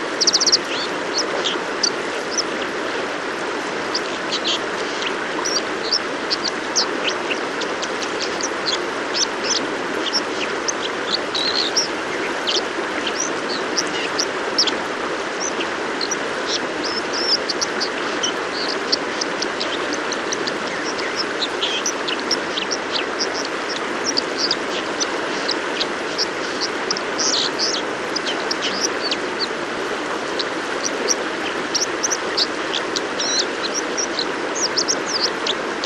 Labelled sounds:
White-throated Dipper (Cinclus cinclus)